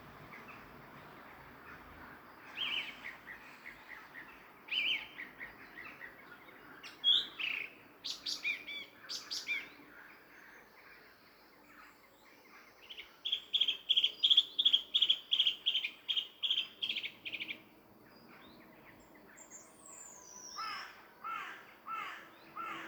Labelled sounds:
Song Thrush (Turdus philomelos)
- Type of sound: song